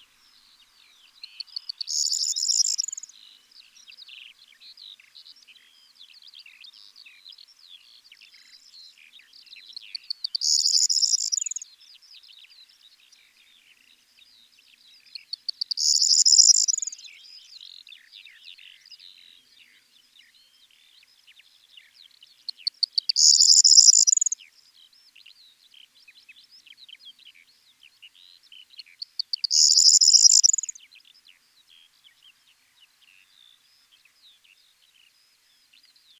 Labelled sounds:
Corn Bunting (Emberiza calandra)
- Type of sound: song